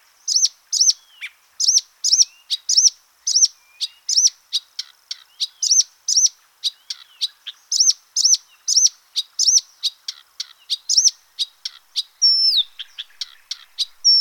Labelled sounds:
Blyth's Reed Warbler (Acrocephalus dumetorum)